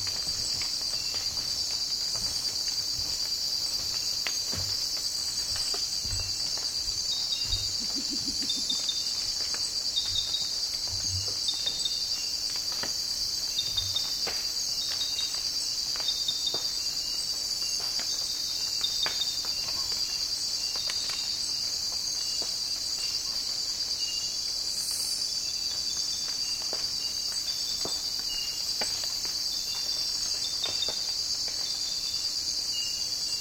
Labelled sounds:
Spectacled Owl (Pulsatrix perspicillata)